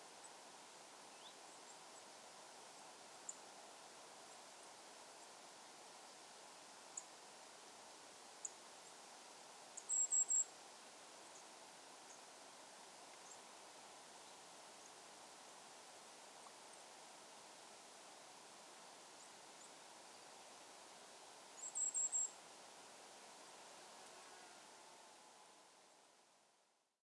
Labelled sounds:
Rustic Bunting (Emberiza rustica)